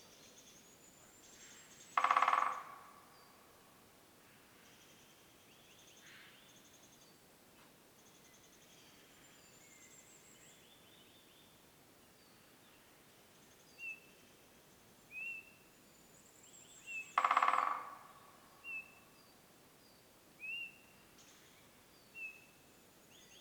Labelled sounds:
Great Spotted Woodpecker (Dendrocopos major)
- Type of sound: drumming